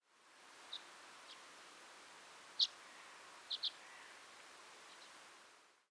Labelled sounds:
Common Redpoll (Acanthis flammea)
- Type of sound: flight call
- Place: Tartu, Tartu City, Tartu maakond, Estonia
- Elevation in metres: 70
- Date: 2021-10-31 06:30